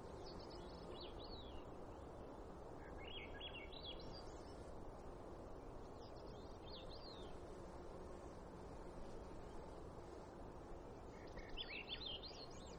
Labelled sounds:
Swainson's Thrush (Catharus ustulatus)
- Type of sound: song